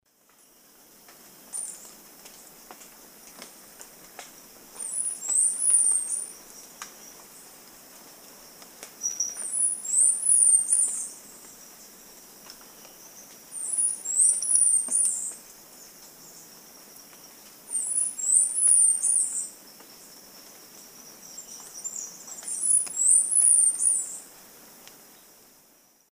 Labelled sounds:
Chestnut-capped Brushfinch (Arremon brunneinucha)
- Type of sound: song
- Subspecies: frontalis
- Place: Esmeraldas: San Vicente Alto, Cordillera de Lachas, Cotacachi-Cayapas Ecological Reserve, Ecuador
- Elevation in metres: 1750